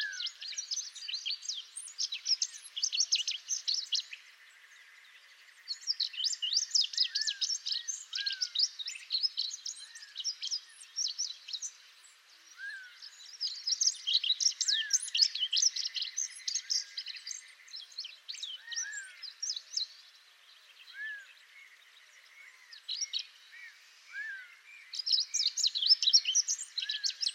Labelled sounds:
Lazuli Bunting (Passerina amoena)
- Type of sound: song